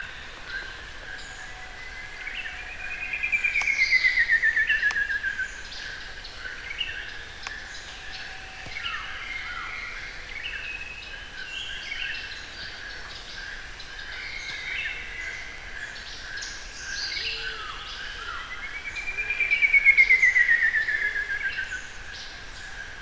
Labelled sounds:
Ivory-billed Woodcreeper (Xiphorhynchus flavigaster)
- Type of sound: song
- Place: Bonampak, Chiapas, Mexico
- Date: 2003-04-10 10:00
- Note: ID certainty 100%. (Archiv. tape 165 side A track 1 seq. A)